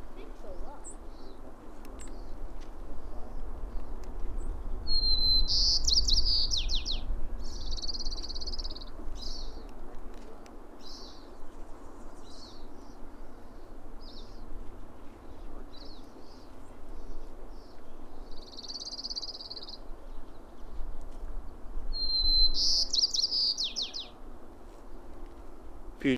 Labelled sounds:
White-crowned Sparrow (Zonotrichia leucophrys)
- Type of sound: song